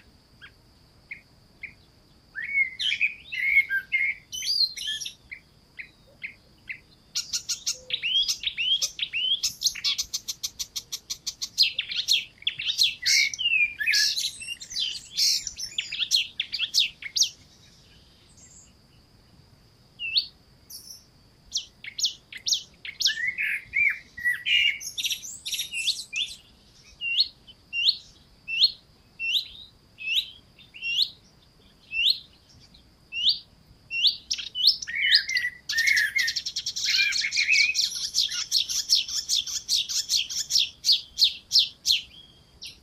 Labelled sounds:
Marsh Warbler (Acrocephalus palustris)
- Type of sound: song